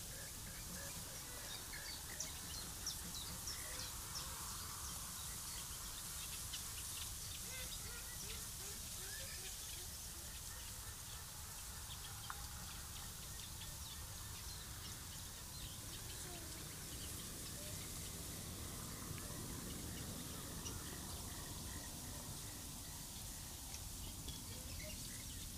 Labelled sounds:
African Reed Warbler (Acrocephalus baeticatus)